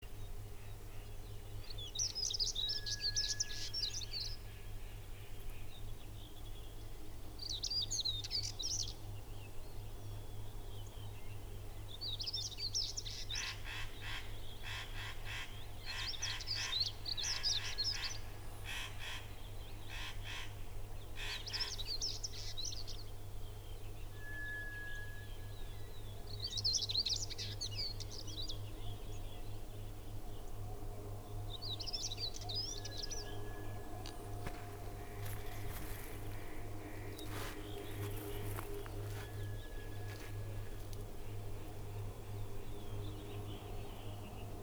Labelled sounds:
Siberian Stonechat (Saxicola maurus)
- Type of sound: song
- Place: Surgutsky District, Khanty-Mansiyskiy avtonomnyy okrug, Russian Federation
- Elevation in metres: 60
- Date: 2018-05-29 02:30